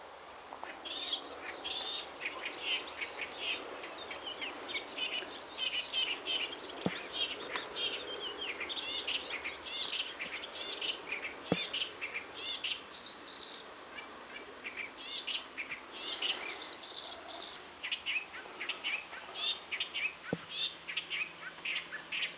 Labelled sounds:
Clamorous Reed Warbler (Acrocephalus stentoreus)
- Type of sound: song
- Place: Ar-Rawda, Shoonah Janoobiah District, Balqa Governorate, Jordan
- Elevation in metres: -160
- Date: 2023-04-04 17:00